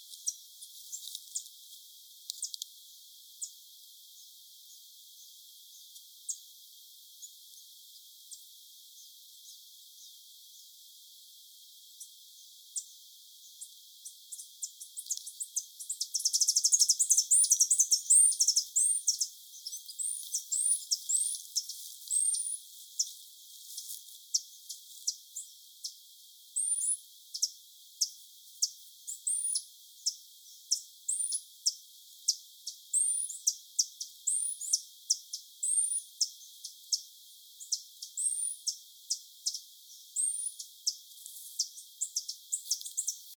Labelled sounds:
Paradise Tanager (Tangara chilensis)